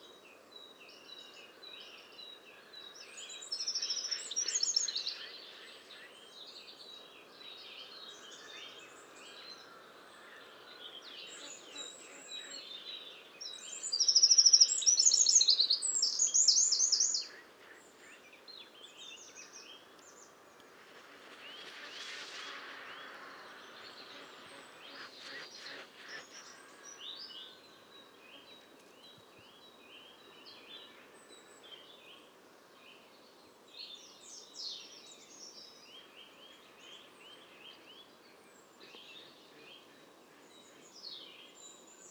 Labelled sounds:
Eurasian Wren (Troglodytes troglodytes)
- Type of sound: song